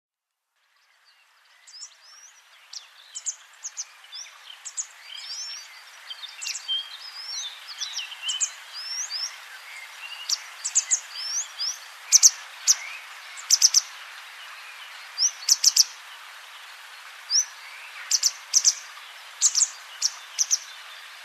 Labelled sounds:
Grey Wagtail (Motacilla cinerea)
- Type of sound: alarm call, begging call, call
- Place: Wichelen, East Flanders, Flemish Region, Belgium
- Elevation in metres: 0
- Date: 2007-04-18 17:00